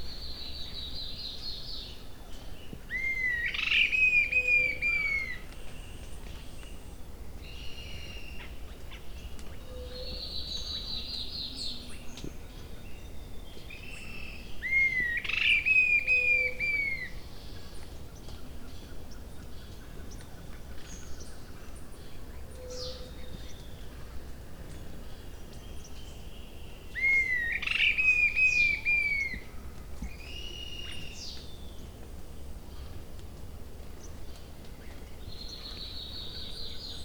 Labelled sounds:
Dusky-tailed Flatbill (Ramphotrigon fuscicauda)
- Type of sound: song